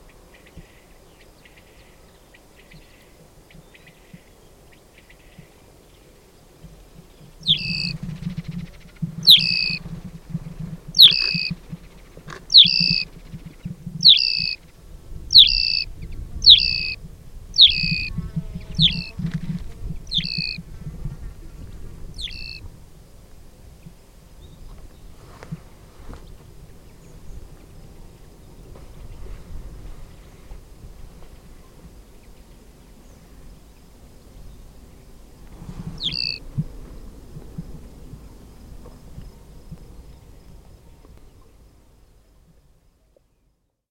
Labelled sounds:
Tawny Pipit (Anthus campestris)
- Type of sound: song